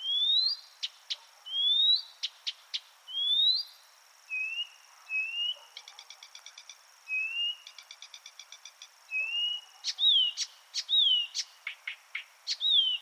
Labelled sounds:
Blyth's Reed Warbler (Acrocephalus dumetorum)
- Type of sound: song